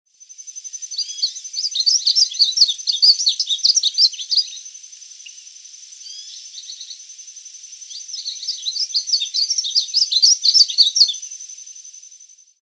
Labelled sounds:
Glaucous-blue Grosbeak (Cyanoloxia glaucocaerulea)
- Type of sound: song
- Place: Isla Martin Garcia, Buenos Aires, Argentina
- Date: 2006-11-19